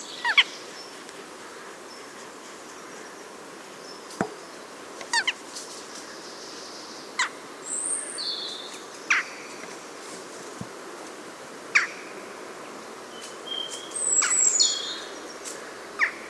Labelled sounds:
Western Jackdaw (Coloeus monedula)
- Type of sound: call
- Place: Raizeux, Yvelines, Île-de-France, France
- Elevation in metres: 130
- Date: 2020-02-18 16:30